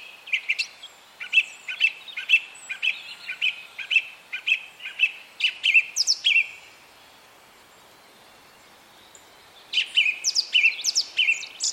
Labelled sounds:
Song Thrush (Turdus philomelos)
- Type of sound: song